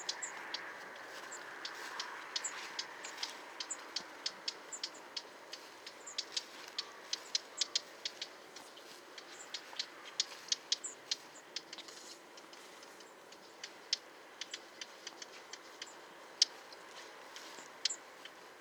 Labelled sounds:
Yellowhammer (Emberiza citrinella)
- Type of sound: call, flight call, various calls
- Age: juvenile
- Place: Parc de Saint-Cloud (near Saint-Cloud), Hauts-de-Seine, Île-de-France, France
- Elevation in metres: 130
- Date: 2019-08-16 07:00